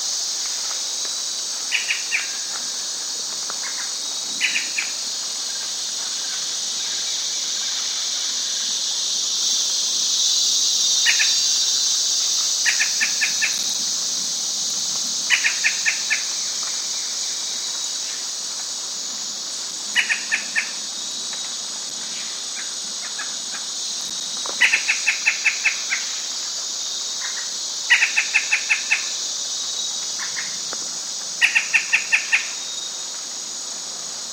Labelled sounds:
Black-hooded Antshrike (Thamnophilus bridgesi)
- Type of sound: call